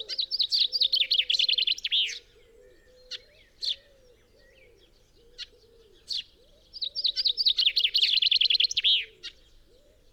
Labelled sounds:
Common Chaffinch (Fringilla coelebs)
- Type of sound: song